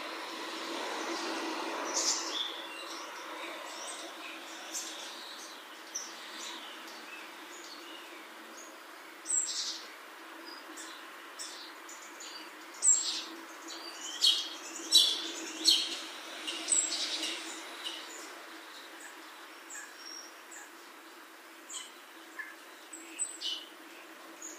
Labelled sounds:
Common Starling (Sturnus vulgaris)